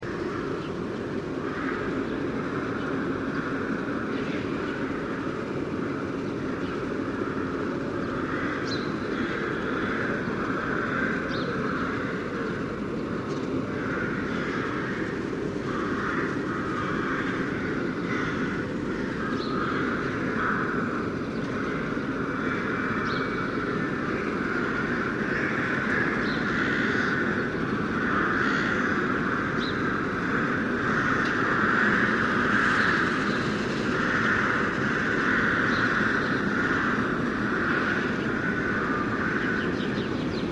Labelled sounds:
Rook (Corvus frugilegus)
- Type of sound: call
- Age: adult
- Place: Villeurbanne, Rhône, Auvergne-Rhône-Alpes, France
- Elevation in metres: 170
- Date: 2020-03-21 08:00